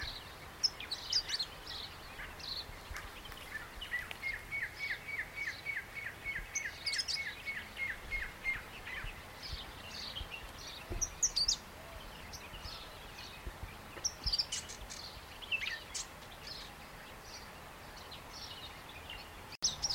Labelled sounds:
Plain Leaf Warbler (Phylloscopus neglectus)
- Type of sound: song
- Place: Dalma, Abu Dhabi, United Arab Emirates
- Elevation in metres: 10
- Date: 2016-10-24 09:00
- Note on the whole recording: Recording edited in Audacity - Handling noise cut and hi-pass filter used to remove background noise. Bird was seen feeding in canopy just above head height